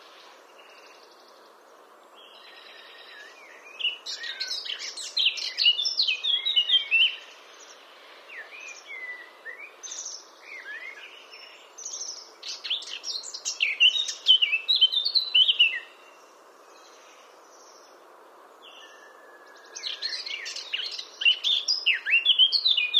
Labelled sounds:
Eurasian Blackcap (Sylvia atricapilla)
- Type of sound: song